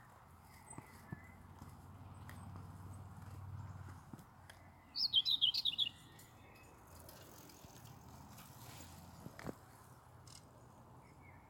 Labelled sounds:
Common Whitethroat (Curruca communis)
- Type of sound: song